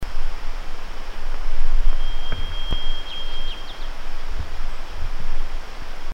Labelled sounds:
Green Cochoa (Cochoa viridis)
- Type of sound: song
- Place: Eaglenest Wildlife Sanctuary, Arunachal Pradesh, India
- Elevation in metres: 2300
- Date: 2011-04-22 11:30
- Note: uttered from the very top of a distant tree